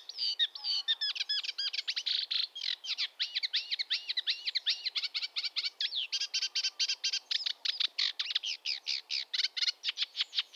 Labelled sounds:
Eurasian Reed Warbler (Acrocephalus scirpaceus)
- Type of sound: song